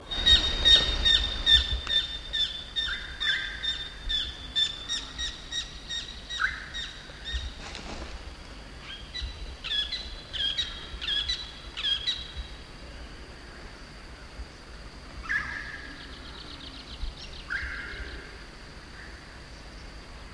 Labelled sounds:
Lazuli Kingfisher (Todiramphus lazuli)
- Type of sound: song
- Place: Seram, Indonesia
- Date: 1998-05-16